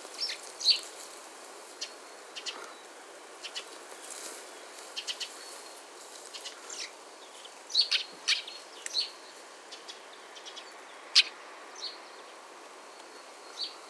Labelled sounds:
Eurasian Tree Sparrow (Passer montanus)